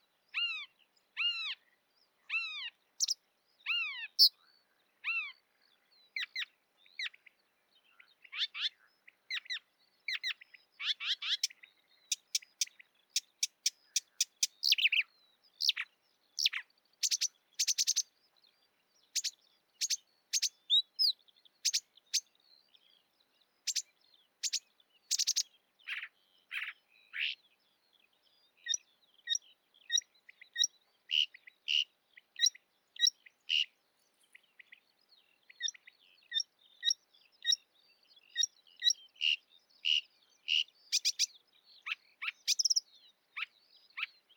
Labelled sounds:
Marsh Warbler (Acrocephalus palustris)
- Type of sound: song
- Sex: male
- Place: Długie, Powiat stargardzki, Zachodniopomorskie, Poland
- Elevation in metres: 100
- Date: 2021-06-01 03:00